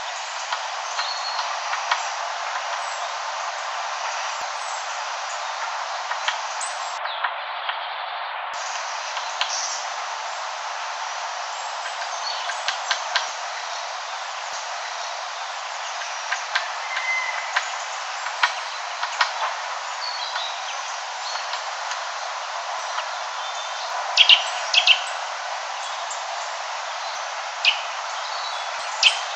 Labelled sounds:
Eurasian Nuthatch (Sitta europaea)
- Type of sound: call, pecking
- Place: Serres-Castet, Pyrénées-Atlantiques, Aquitaine, France
- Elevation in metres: 240
- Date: 2013-11-07 09:00